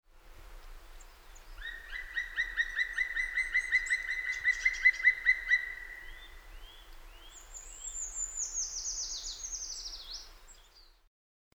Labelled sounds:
Black Woodpecker (Dryocopus martius)
- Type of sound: call
- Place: Gmina Lipowiec Kościelny, mławski, mazowieckie, Poland
- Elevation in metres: 170
- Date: 2017-03-10 08:30